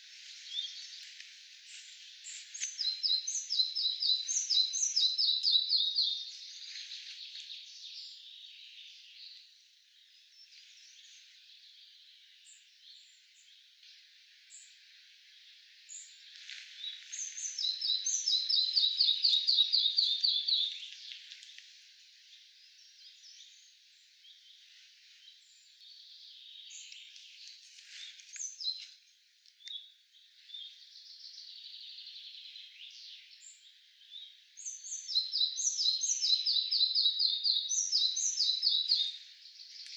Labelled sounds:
Red-breasted Flycatcher (Ficedula parva)
- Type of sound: song